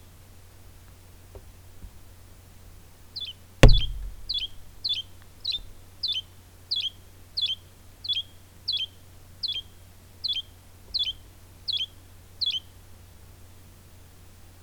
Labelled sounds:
Black-hooded Sierra Finch (Phrygilus atriceps)
- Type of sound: song